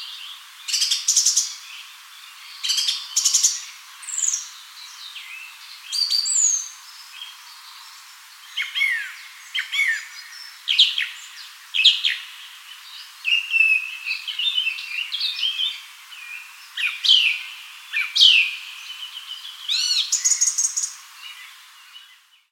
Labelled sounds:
Song Thrush (Turdus philomelos)